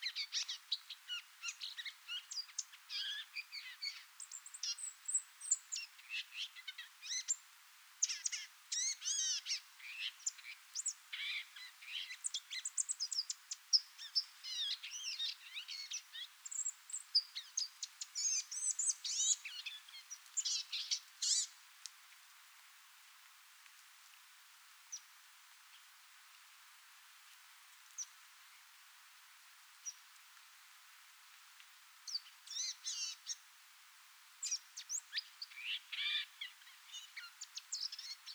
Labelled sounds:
Blue-grey Gnatcatcher (Polioptila caerulea)